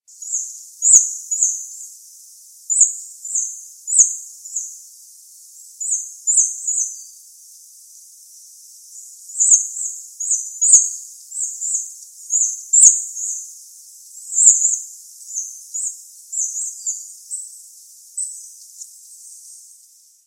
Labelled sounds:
Hawfinch (Coccothraustes coccothraustes)
- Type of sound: flight call, migrating birds
- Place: Eriskircher Ried Friedrichshafen, Germany
- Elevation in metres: 400
- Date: 2014-10-17 14:00